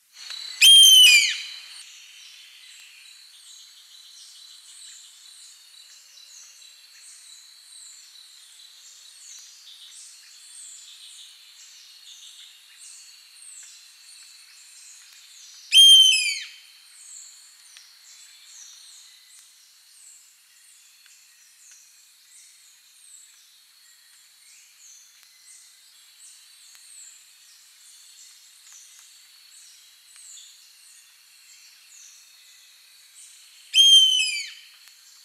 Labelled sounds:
Grey-lined Hawk (Buteo nitidus)
- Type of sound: call
- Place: Obra la Toma, Tachira, Venezuela
- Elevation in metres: 1100
- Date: 2000-08-03 06:00
- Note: ID certainty 100%. (Archiv. tape 115 side A track 30 seq. A)